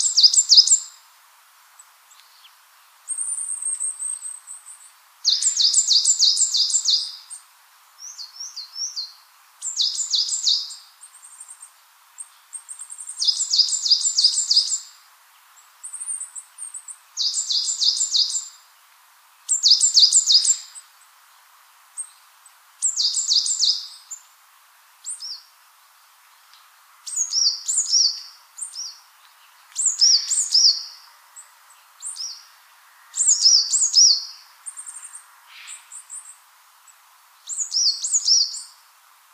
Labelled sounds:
Coal Tit (Periparus ater)